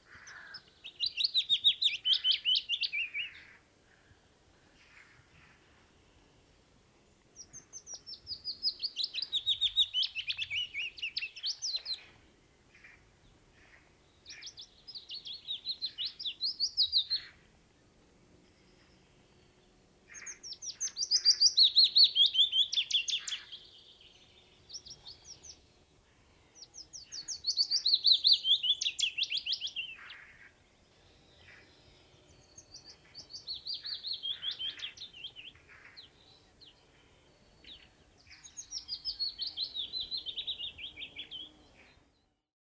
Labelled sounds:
Willow Warbler (Phylloscopus trochilus)
- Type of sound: song